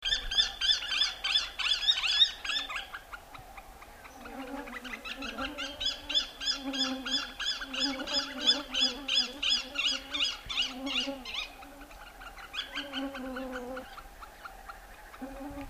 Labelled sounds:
Fine-spotted Woodpecker (Campethera punctuligera)
- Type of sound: call
- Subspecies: punctuligera
- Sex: female, male
- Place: Mole National Park, Ghana
- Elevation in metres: 400
- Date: 2013-01-19 17:00
- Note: two, possibly three, birds calling together in dry savanna woodland